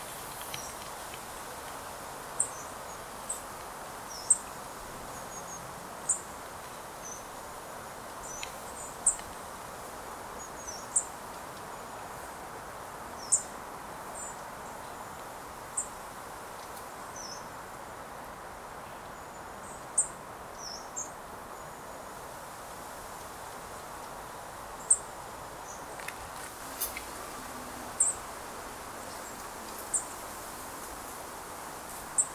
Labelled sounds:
Hawfinch (Coccothraustes coccothraustes)
- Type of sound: call
- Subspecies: coccothraustes
- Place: Amsterdam, Amsterdam, Noord-Holland, Netherlands
- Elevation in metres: 0
- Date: 2023-11-05 15:50